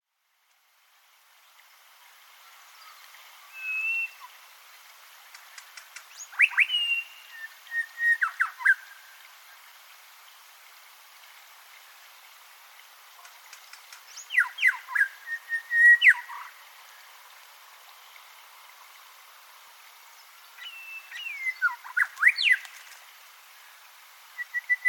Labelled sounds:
Grey Shrikethrush (Colluricincla harmonica)
- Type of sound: song
- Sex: male
- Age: adult
- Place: Goulburn River, Upper Hunter, New South Wales, Australia
- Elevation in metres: 280
- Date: 2021-07-13 09:00
- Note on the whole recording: Two birds low down in eucalypt near river on a crisp, sunny mid-winter morning. Adult male singing to female. High pass filter applied to eliminate low hum of distant farm machinery